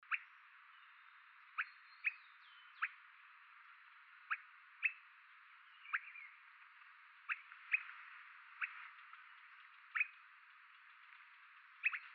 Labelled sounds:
Swainson's Thrush (Catharus ustulatus)
- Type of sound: call
- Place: San Salvador de Jujuy, Doctor Manuel Belgrano, Jujuy, Argentina
- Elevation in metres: 1400
- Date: 2017-12-06 14:00